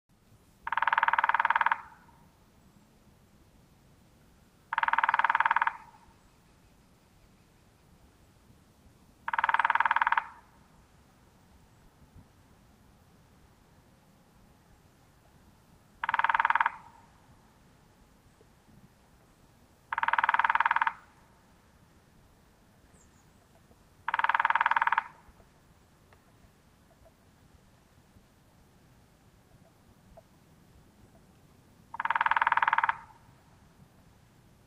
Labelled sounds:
Lesser Spotted Woodpecker (Dryobates minor)
- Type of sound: drumming
- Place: Dahme-Spreewald (near Heidesee), Brandenburg, Germany
- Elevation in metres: 40
- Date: 2019-10-04 07:42